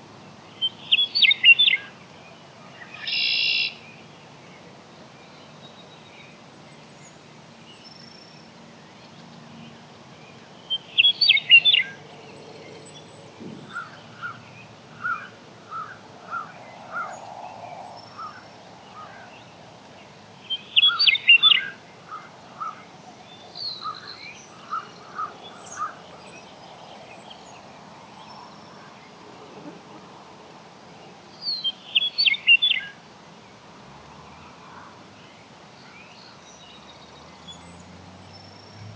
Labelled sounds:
Western Meadowlark (Sturnella neglecta)
- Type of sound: song